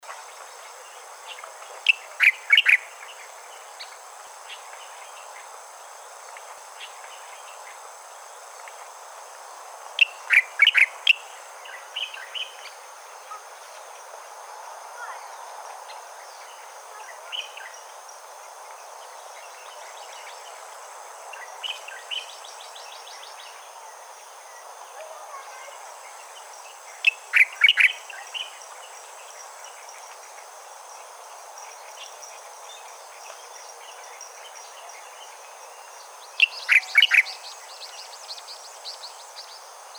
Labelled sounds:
Styan's Bulbul (Pycnonotus taivanus)
- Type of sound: song
- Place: Taitung City, Taitung County, Taiwan
- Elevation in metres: 10
- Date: 2014-05-05 17:00